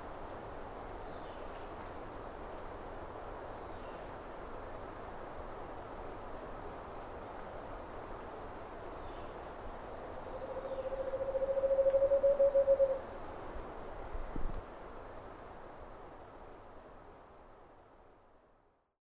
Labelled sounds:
Scaled Antpitta (Grallaria guatimalensis)
- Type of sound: song